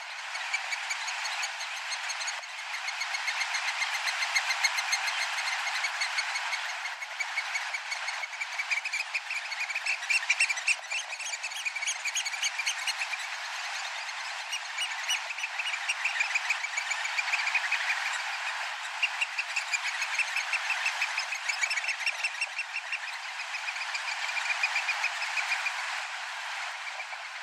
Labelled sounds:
African Oystercatcher (Haematopus moquini)
- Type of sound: call